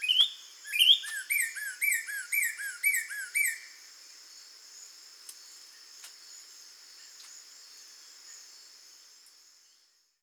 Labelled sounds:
Northern Cardinal (Cardinalis cardinalis)